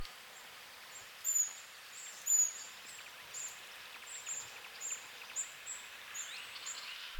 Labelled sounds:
Red-browed Finch (Neochmia temporalis)
- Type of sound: call
- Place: Capertee Valley, NSW, Australia
- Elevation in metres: 400
- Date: 2013-08-31 11:00